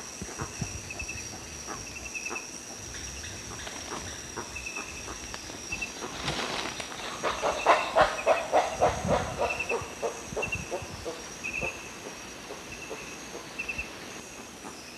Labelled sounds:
Rusty-margined Guan (Penelope superciliaris)